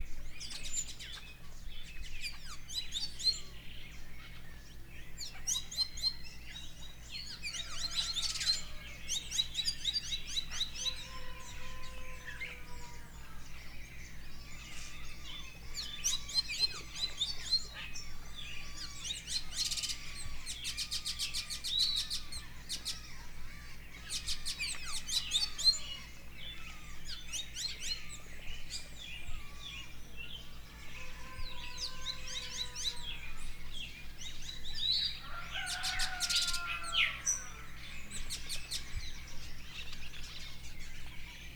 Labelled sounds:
Carib Grackle (Quiscalus lugubris)
- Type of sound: song
- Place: Comunidad Mapoy, Tame, Arauca, Colombia
- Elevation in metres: 198
- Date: 2015-04-03 16:50
- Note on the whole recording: ID accurancy: 100%. Habitat: Pasture with dispersed trees. Distance to mic: 15 m. Tascam DR-100MKII, Sennheiser ME66. Reference: 150403_2303